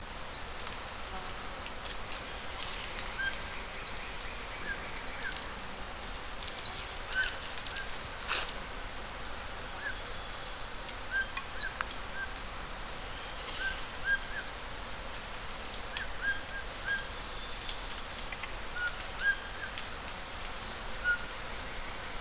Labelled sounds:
Ruby-topaz Hummingbird (Chrysolampis mosquitus)
- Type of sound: call
- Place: La Sirena, El Palmar, Bolivar, Venezuela
- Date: 2003-08-05 17:00
- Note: ID certainty 100%. (Archiv. tape 176 side A track 30 seq. A)